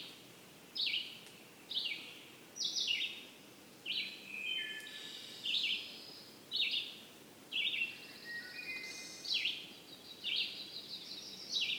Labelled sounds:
Red-eyed Vireo (Vireo olivaceus)
- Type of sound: song